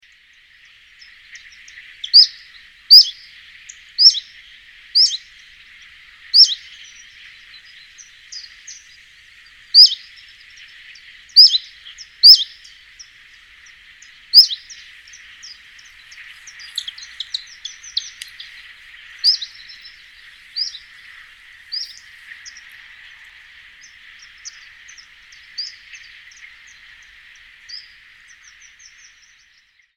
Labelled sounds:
Common Chiffchaff (Phylloscopus collybita)
- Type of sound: call
- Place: Eemshaven, Eemsmond, Groningen, Netherlands
- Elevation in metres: 0
- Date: 2017-04-11 08:30
- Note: Two agitated birds. Sweeoo and swee call